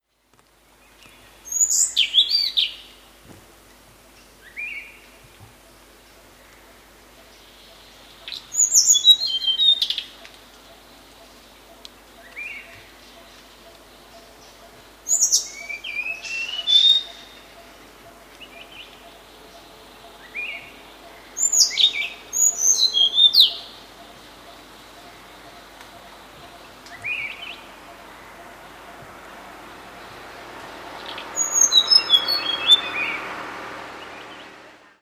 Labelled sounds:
Hill Blue Flycatcher (Cyornis whitei)
- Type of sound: song
- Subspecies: whitei
- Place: Khammouane Province, Laos
- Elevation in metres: 220
- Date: 2019-05-12 10:30